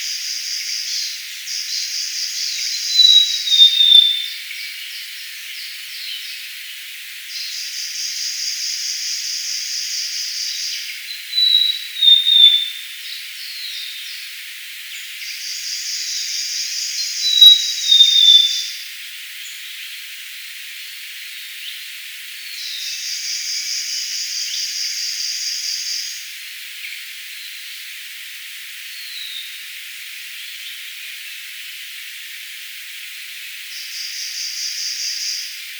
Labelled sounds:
Chapin's Apalis (Apalis chapini)
- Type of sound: song